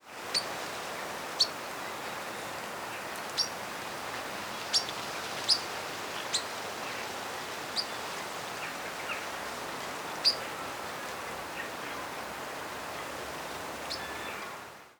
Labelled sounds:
European Pied Flycatcher (Ficedula hypoleuca)
- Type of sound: call
- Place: Iles du Frioul, Marseille, Bouches-du-Rhône, Provence-Alpes-Côte d'Azur, France
- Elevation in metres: 10
- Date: 2015-09-20 10:10
- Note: Migration stop-over. High-pass filter (1000Hz, 6dB)